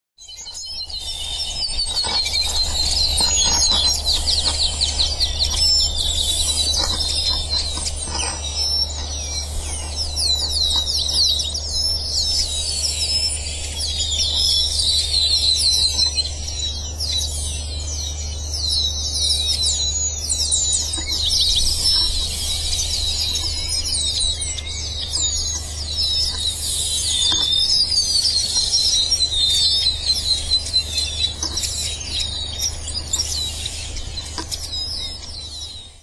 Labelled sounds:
Chestnut-capped Blackbird (Chrysomus ruficapillus)
- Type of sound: song
- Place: Río Branco, Uruguay
- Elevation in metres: 0
- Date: 2019-11-14 13:00